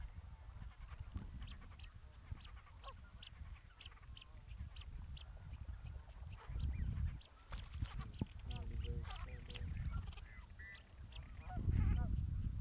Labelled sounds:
Blue-winged Teal (Spatula discors)
- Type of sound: call
- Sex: male
- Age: adult
- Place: Benton Lake NWR, Cascade County, Montana, United States
- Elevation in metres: 1100
- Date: 2021-05-29